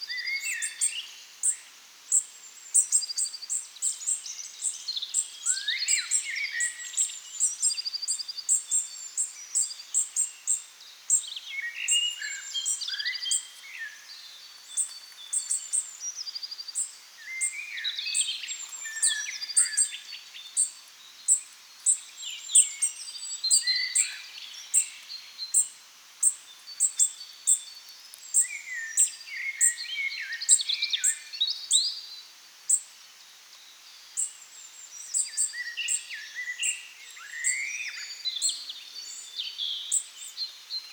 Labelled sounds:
Hawfinch (Coccothraustes coccothraustes)
- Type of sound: song
- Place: Offenbach (near Dietzenbach), Darmstadt, Hessen, Germany
- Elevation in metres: 160
- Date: 2019-04-21 11:30